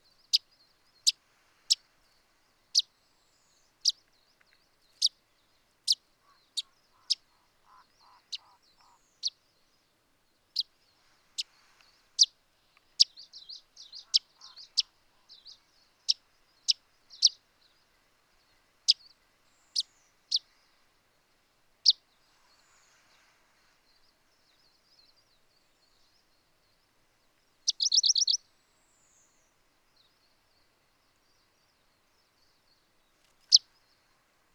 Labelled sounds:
Tickell's Leaf Warbler (Phylloscopus affinis)